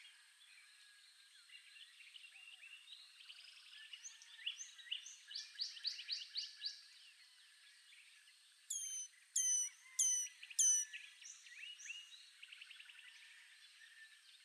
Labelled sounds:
Violet-crowned Hummingbird (Leucolia violiceps)
- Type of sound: song